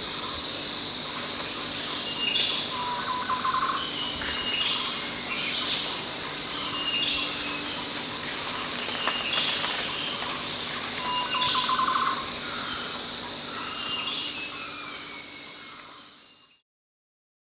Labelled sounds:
Green Broadbill (Calyptomena viridis)
- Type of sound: song